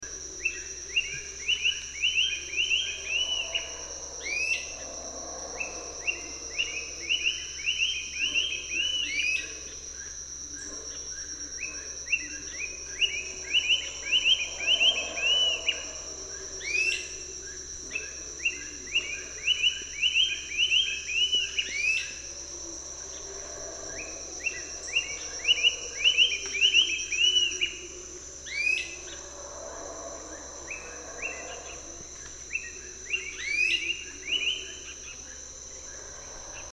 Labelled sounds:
Bright-rumped Attila (Attila spadiceus)
- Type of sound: song
- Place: Tikal, Peten, Guatemala
- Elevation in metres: 300
- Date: 1994-03-17 18:00